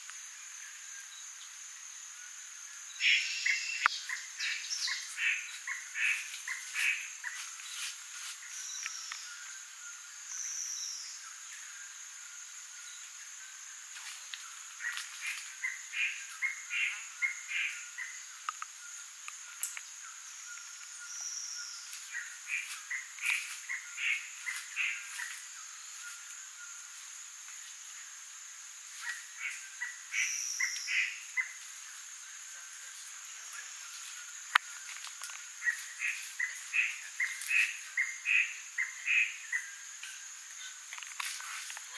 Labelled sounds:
Grey Antbird (Cercomacra cinerascens)
- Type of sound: call
- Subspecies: immaculata
- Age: adult
- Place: Upper Takutu-Upper Essequibo, Guyana
- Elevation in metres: 90
- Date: 2020-01-26 08:30
- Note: Same pair as XC527922, but recorded about 10 minutes later. Pair perched in mid-storey forest, about 8 meters above ground. Calls sound to me more like C. c. immaculata; C.c.cinerascens has harsher and more slowly paced calls. But I have not heard C.c.immaculata often and am not certain of subspecies